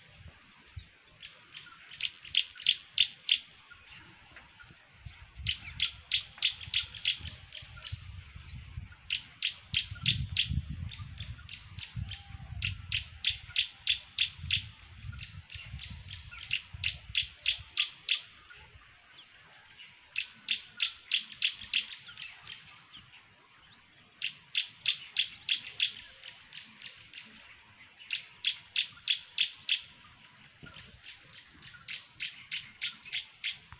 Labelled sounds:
Grey-backed Camaroptera (Camaroptera brevicaudata)
- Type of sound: call